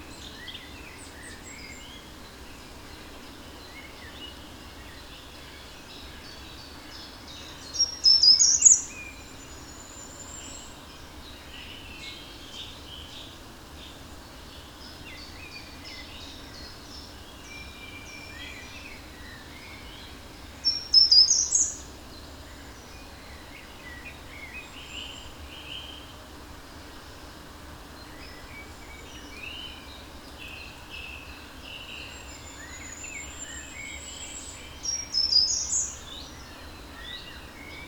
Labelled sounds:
Short-toed Treecreeper (Certhia brachydactyla)
- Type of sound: song